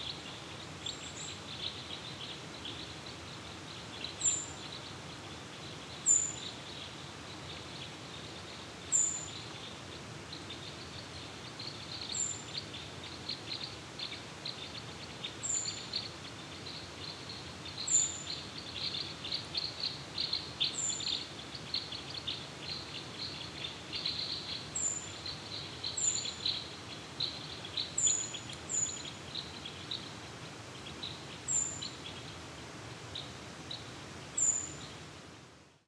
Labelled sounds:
Red Crossbill (Loxia curvirostra)
- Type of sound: flight call